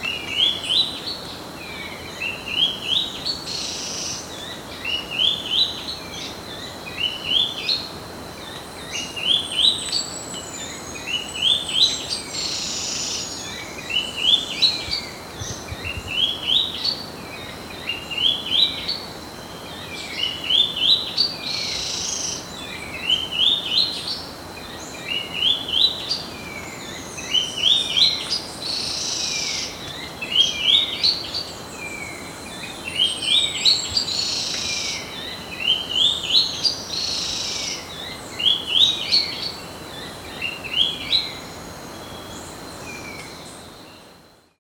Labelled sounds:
Grey-throated Leaftosser (Sclerurus albigularis)